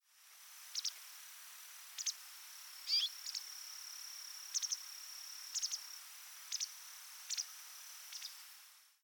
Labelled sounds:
White Wagtail (Motacilla alba)
- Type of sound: flight call
- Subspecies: alba
- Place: Muntasar Oasis, Dhofar Governorate, Oman
- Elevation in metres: 130
- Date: 2017-11-21 06:30
- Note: Bird flying in front of me in an open habitat. Recording equipment : Olympus LS-12 + Sennheiser ME66 Sound editing : Light high pass filtering with Audacity